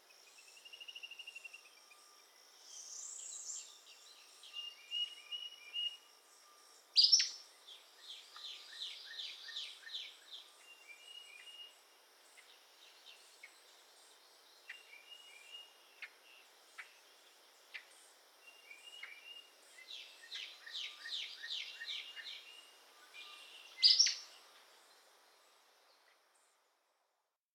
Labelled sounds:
Acadian Flycatcher (Empidonax virescens)
- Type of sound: call